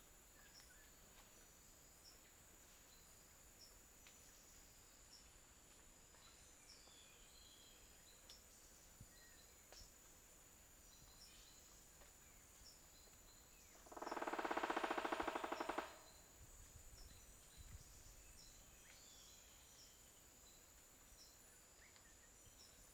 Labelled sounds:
Pale-headed Woodpecker (Gecinulus grantia)
- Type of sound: drumming